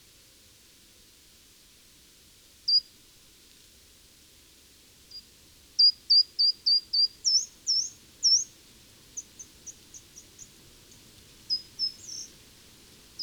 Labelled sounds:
Short-toed Treecreeper (Certhia brachydactyla)